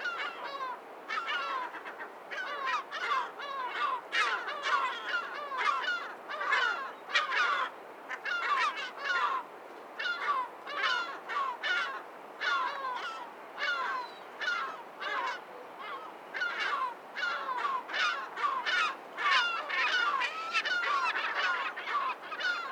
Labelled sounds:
Kelp Gull (Larus dominicanus)
- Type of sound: call